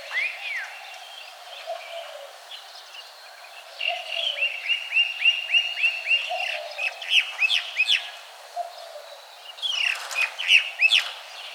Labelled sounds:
Crested Myna (Acridotheres cristatellus)